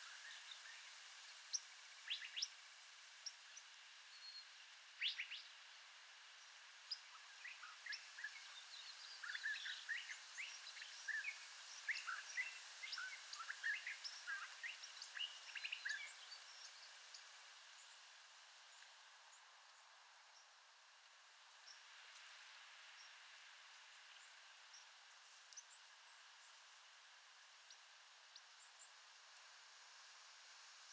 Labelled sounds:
Curve-billed Thrasher (Toxostoma curvirostre)